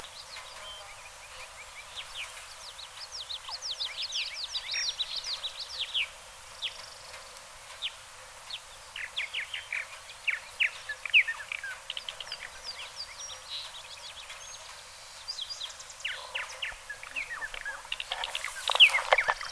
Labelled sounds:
Purple Martin (Progne subis)
- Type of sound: call
- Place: Winlock, Lewis County, Washington, United States
- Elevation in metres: 280
- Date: 2019-05-22 11:00
- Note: Need ID on the call/varied series of notes that begins at 0:1.8 and runs to the end. Sounds like a mimid or Chat. Thanks